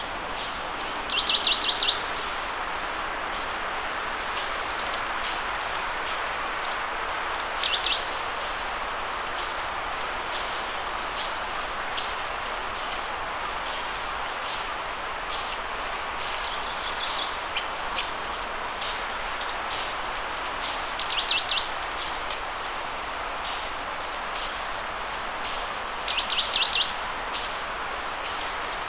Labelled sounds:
Northern Tufted Flycatcher (Mitrephanes phaeocercus)
- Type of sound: call
- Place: San Cristóbal de las Casas, Chiapas, Mexico
- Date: 1998-11-23 07:00
- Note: ID certainty 100%. (Archiv. tape 70 side B track 45 seq. A)